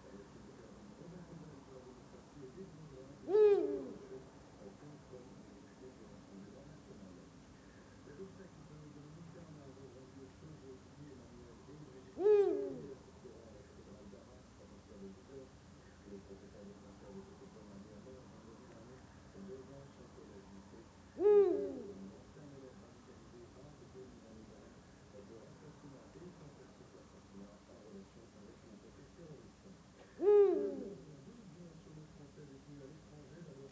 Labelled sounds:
Eurasian Eagle-Owl (Bubo bubo)
- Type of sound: song